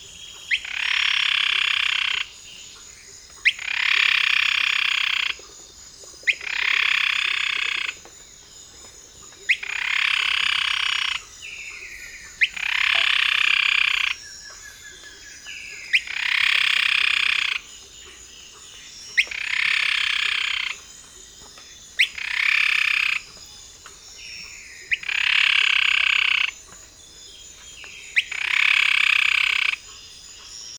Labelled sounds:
Brown-rumped Foliage-gleaner (Automolus melanopezus)
- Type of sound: call
- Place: Yasuní Research Station, Parque Nacional Yasuní, Orellana, Ecuador
- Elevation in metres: 250
- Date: 2010-08-23 06:30